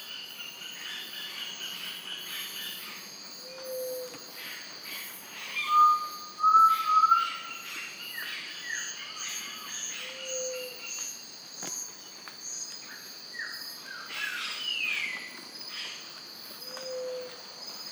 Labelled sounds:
Undulated Tinamou (Crypturellus undulatus)
- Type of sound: song